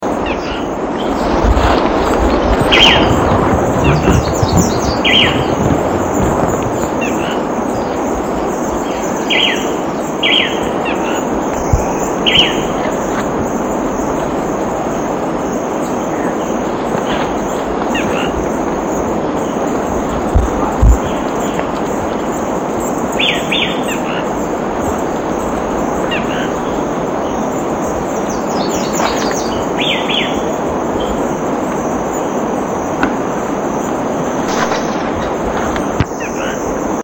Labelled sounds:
Cerulean-capped Manakin (Lepidothrix coeruleocapilla)
- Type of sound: song
- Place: San Pedro, Manu Road, Cusco, Peru
- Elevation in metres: 1380